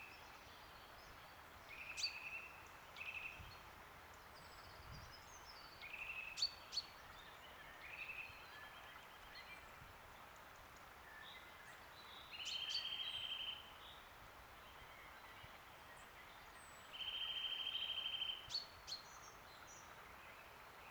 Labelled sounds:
Eurasian Nuthatch (Sitta europaea)